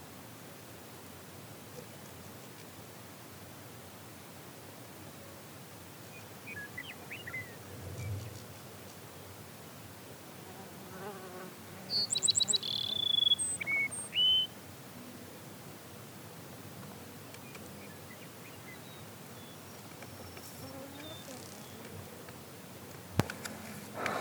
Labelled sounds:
Cassin's Sparrow (Peucaea cassinii)
- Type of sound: song